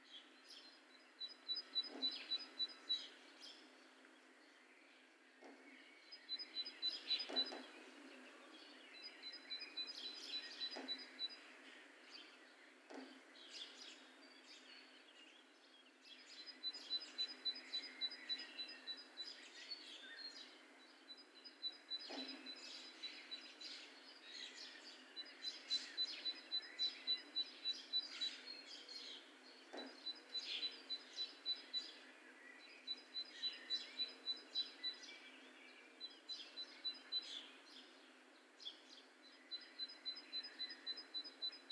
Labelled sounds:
Great Tit (Parus major)
- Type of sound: song